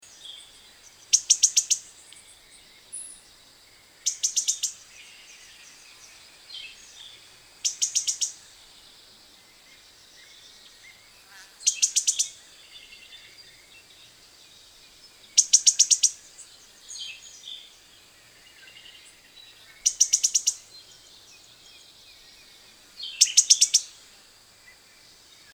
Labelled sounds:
Red-headed Tanager (Piranga erythrocephala)
- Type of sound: call
- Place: Cerro La Bufa, San Sebastián del Oeste, Jalisco, Mexico
- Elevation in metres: 2500
- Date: 2015-05-25 15:20
- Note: natural vocalization; calls from a male bird that was part of a group of five or so individuals moving low through scrub in secondary forest, adjacent to an orchard and surrounded by pine-oak woodland